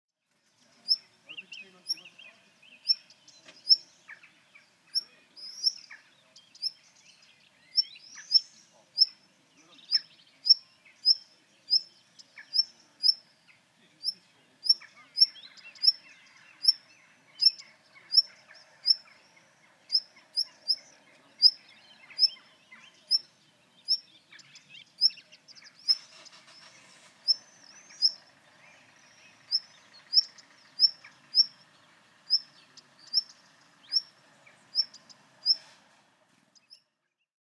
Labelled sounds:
Black Redstart (Phoenicurus ochruros)
- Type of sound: call
- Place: Cordes-sur-Ciel, Tarn, Occitanie, France
- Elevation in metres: 280
- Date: 2022-06-25 19:50
- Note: High-pass filtered. d100 + em272 omni module